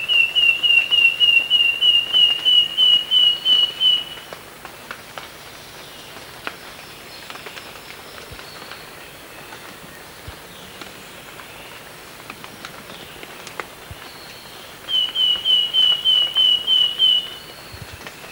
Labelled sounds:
Wing-banded Wren (Microcerculus bambla)
- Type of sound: song